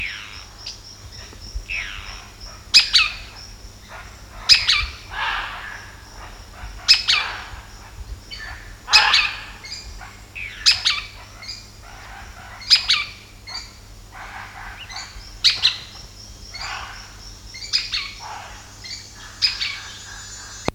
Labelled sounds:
Olive-backed Foliage-gleaner (Automolus infuscatus)
- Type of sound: call
- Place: Bolivia Madidi National Park, Bolivia
- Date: 2001-11-30